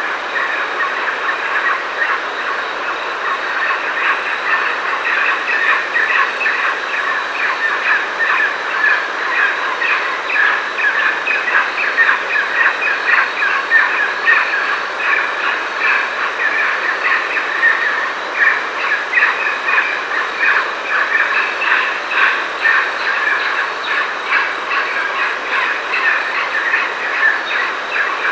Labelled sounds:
Scaly-naped Amazon (Amazona mercenarius)
- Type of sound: alarm call
- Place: Cock-of-the-Rock Lodge, San Pedro, Pilcopata Road, Dpto. Cusco, Peru
- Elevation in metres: 1400
- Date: 2018-05-23 20:49
- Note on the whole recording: This is a distant group of birds (or monkeys perhaps) that responded to an earthquake just a few minutes before. I am posting this recording out of curiosity and obviously because it may be interesting (rare) documentation of such behavior. The quake was decent enough to just briefly pause with dinner. Observe the time of day; pitch dark outside the lodge area. The quake was magnitude 4.7 at approx 200km distance, SW Madre de Dios and occurred at 20:45. Clinched by Niels Krabbe and Dan Lane in tandem